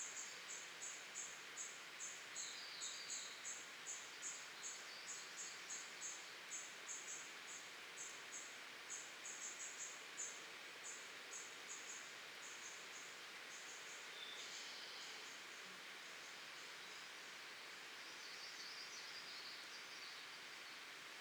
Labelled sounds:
Hawfinch (Coccothraustes coccothraustes)
- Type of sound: call